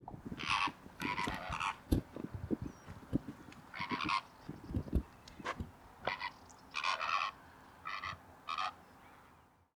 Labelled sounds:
Greater Flamingo (Phoenicopterus roseus)
- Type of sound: call
- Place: Salinas da Ribeira do Almargem, Tavira, Faro, Portugal
- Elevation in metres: 0
- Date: 2023-09-02 06:59